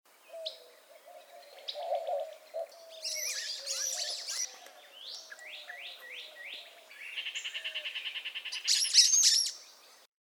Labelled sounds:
Sulphur-bellied Flycatcher (Myiodynastes luteiventris)
- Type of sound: call
- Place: Puente San Nicolas, Carretera 16-La Colorada a Yécora, Sonora, Mexico
- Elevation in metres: 600
- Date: 2006-07-12 09:00